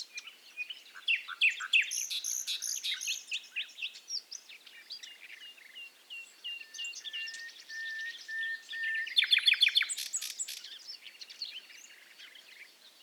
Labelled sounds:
Common Nightingale (Luscinia megarhynchos)
- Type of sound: song